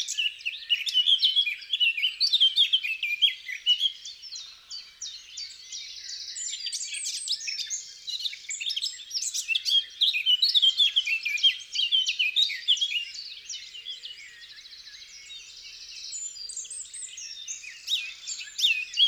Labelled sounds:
Eurasian Blackcap (Sylvia atricapilla)
- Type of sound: song